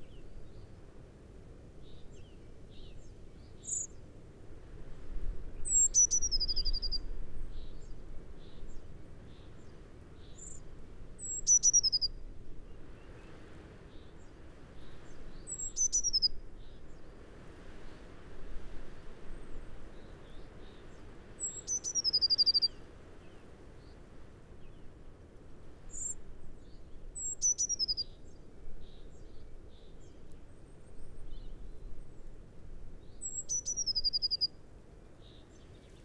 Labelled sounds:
Eurasian Blue Tit (Cyanistes caeruleus)
- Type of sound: call